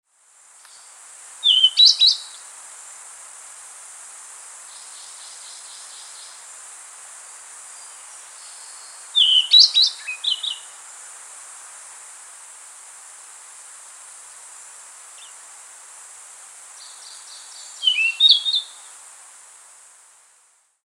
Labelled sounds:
Rusty-tailed Flycatcher (Ficedula ruficauda)
- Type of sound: song
- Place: Kaghan Valley, Pakistan
- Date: 1996-07-07